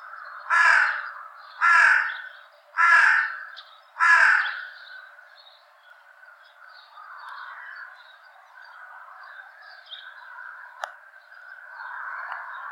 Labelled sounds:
Carrion Crow (Corvus corone)
- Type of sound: call